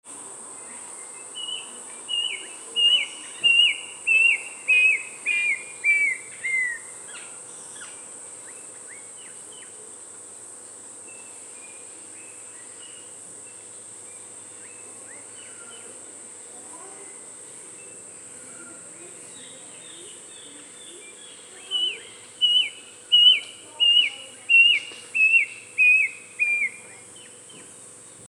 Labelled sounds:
Brush Cuckoo (Cacomantis variolosus)
- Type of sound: song
- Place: Kingfisher Park Julatten, Atherton Tableland Qld, Australia
- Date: 2011-12-24 09:16